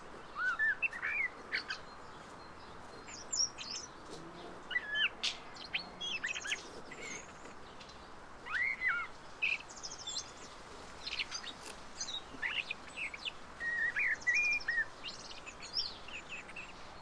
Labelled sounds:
Common Blackbird (Turdus merula)
- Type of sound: subsong